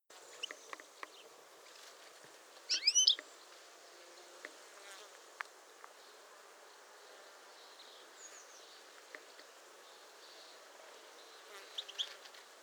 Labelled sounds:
European Goldfinch (Carduelis carduelis)
- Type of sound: call
- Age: adult
- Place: Fay-en-Montagne, Jura, Bourgogne-Franche-Comté, France
- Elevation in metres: 550
- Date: 2020-07-23 10:30